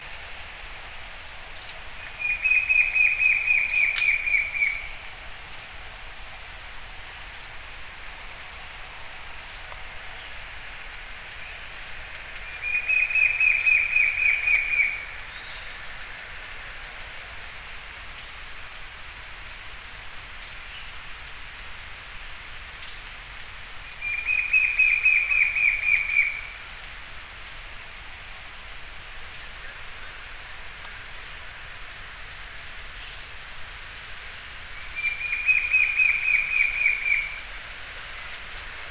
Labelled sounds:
Fringe-backed Fire-eye (Pyriglena atra)
- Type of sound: song
- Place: Crasto forest, Sergipe, Brazil
- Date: 2004-02-02 16:45
- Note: ID certainty 100%. (Archiv. tape 305 side B track 35 seq. A)